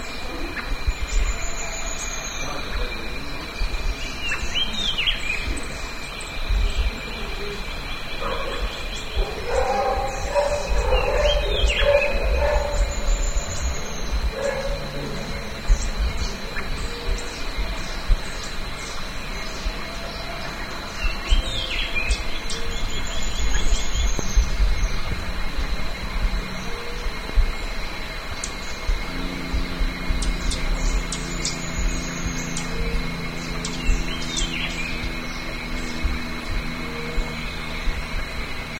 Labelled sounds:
Ash-browed Spinetail (Cranioleuca curtata)
- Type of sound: song